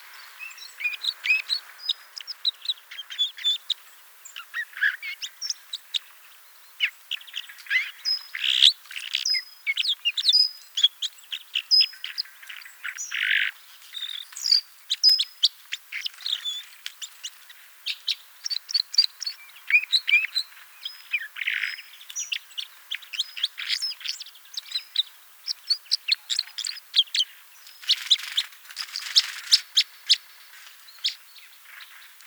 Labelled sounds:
Red Crossbill (Loxia curvirostra)
- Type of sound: subsong
- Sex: male
- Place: Stribugliano, Grosseto, Tuscany, Italy
- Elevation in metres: 1000
- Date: 2012-11-08 11:30
- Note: Bird perched on the top of a spruce tree